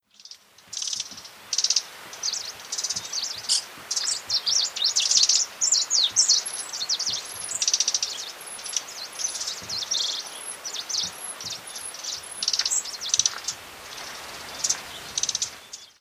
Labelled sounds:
Green Warbler (Phylloscopus nitidus)
- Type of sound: song
- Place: Khar Turan National Park (near Biyārjomand), Shahrud, Semnan, Iran
- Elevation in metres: 1100
- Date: 2019-04-27 11:30